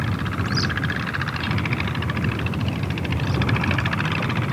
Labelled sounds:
Western Yellow Wagtail (Motacilla flava)
- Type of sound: call, flight call
- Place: Cabanas de Tavira (near Cabanas), Tavira, Faro, Portugal
- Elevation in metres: 0
- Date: 2019-08-26 12:31